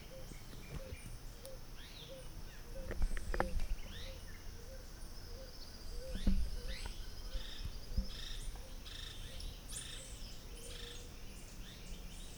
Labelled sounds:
Black-bellied Wren (Pheugopedius fasciatoventris)
- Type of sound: song